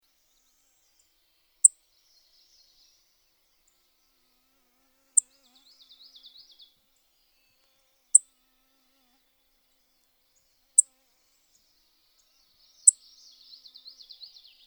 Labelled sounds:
Golden-winged Warbler (Vermivora chrysoptera)
- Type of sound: call
- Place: Pietz's Road, Aitkin Co., Minnesota, United States
- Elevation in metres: 380
- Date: 2012-06-03 19:45
- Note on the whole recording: natural vocalization; alarm ('tink') calls from a female bird low in some alders, apparently alarmed by my presence. Near a nest?